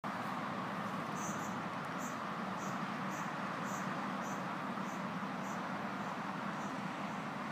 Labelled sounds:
Spotted Flycatcher (Muscicapa striata)
- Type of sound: call
- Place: Corso Genova civ. 20 (near Chiavari), Città Metropolitana di Genova, Liguria, Italy
- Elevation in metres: 10
- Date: 2016-05-22 10:30
- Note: It could be a thyrrenica. Further studies are needed to attempt the presence of this subsp in the area